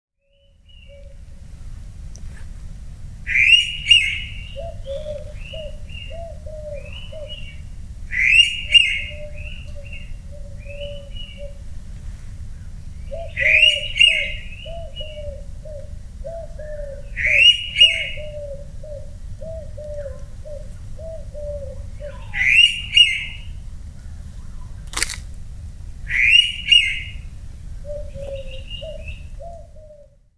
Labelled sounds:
Indian Pitta (Pitta brachyura)
- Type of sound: song
- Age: adult
- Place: Bistupur, Bardhaman, West Bengal, India
- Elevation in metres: 80
- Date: 2021-05-11 07:49